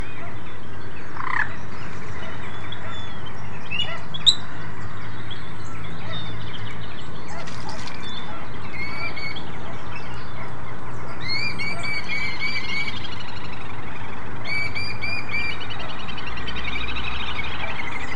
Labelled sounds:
Little Grebe (Tachybaptus ruficollis)
- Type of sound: call
- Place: Cuskinny Marsh, Cobh, Ireland
- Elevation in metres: 0
- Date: 2021-03-15 05:00